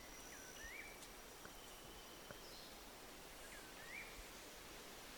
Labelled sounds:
White-breasted Wood Wren (Henicorhina leucosticta)
- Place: TCU Research Station, Costa Rica
- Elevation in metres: 650
- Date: 2011-03-17 06:00